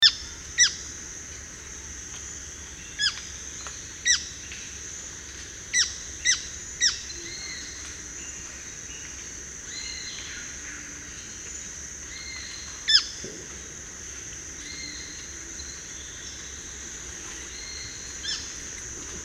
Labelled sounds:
White-flanked Antwren (Myrmotherula axillaris)
- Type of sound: call
- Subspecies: axillaris
- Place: Chocopot, nw Paramaribo, Suriname
- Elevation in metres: 10
- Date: 2019-07-23 08:18